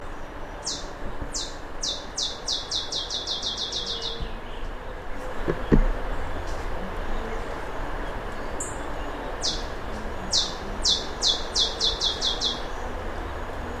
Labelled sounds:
Olive Sparrow (Arremonops rufivirgatus)
- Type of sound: song
- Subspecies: crassirostris
- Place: Mecayapan, Mecayapan, Veracruz, Mexico
- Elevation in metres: 320
- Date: 2017-06-26 19:00